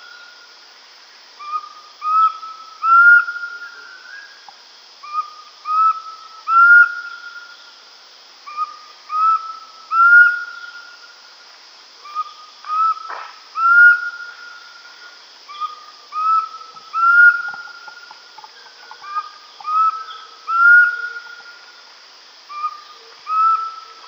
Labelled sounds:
Black Cuckoo (Cuculus clamosus)
- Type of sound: song